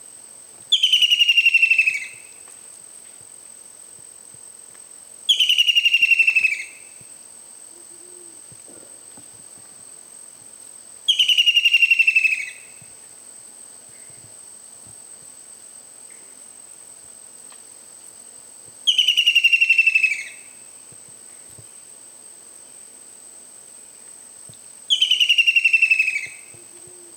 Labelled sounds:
White-throated Kingfisher (Halcyon smyrnensis)
- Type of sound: song
- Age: adult
- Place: Porora, India
- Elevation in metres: 50
- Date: 2023-04-21 17:04
- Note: From a well-wooded area. Breeding song